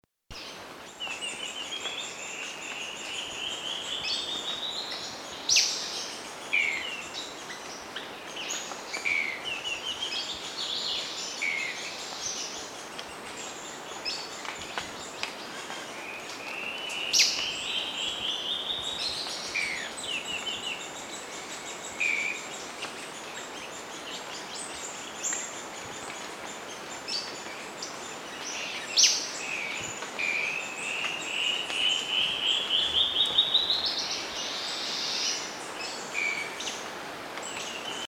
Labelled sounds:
Dusky-throated Antshrike (Thamnomanes ardesiacus)
- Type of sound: song
- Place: Uiramutã, State of Roraima, Brazil
- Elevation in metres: 1600
- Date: 2019-12-11 07:00